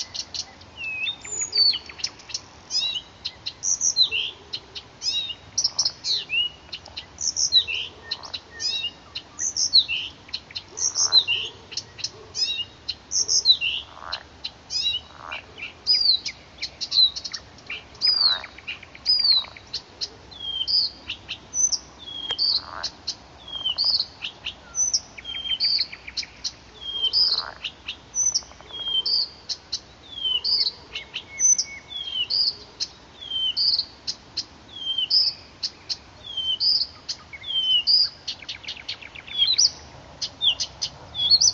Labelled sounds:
Blyth's Reed Warbler (Acrocephalus dumetorum)
- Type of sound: song